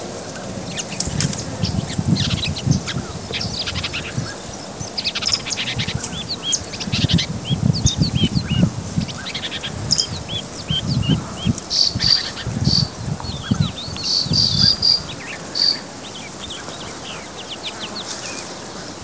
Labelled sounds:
Red-tailed Shrike (Lanius phoenicuroides)
- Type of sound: song
- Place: Har Hanegev Hadromi, Be'er Sheva, South District, Israel
- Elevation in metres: 420
- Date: 2018-03-21 07:30
- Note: Quiet subsong from a male, perched on barbed-wire fence at the perimeter of the airport